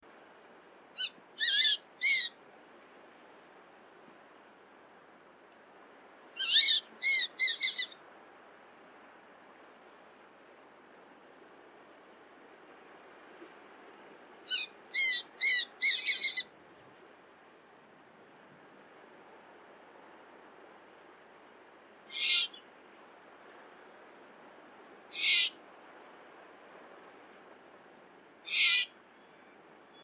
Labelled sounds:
Eurasian Jay (Garrulus glandarius)
- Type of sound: call
- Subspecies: taivanus
- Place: Yehliu Geopark, Wanli District, New Taipei City, Taiwan
- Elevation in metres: 50
- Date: 2013-05-24 09:09
- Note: A single bird was making two different calls, the former seemed imitating Besra Sparrowhawk